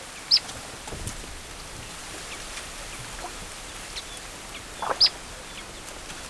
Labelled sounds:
Little Bee-eater (Merops pusillus)
- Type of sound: call
- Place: Kilombero river (sailing on the river), near Ifakara bridge, Ulanga, Morogoro Region, Tanzania
- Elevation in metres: 245
- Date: 2019-06-29 09:25
- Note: Volume increase and high pass applied using Audacity. Also, have cut away noise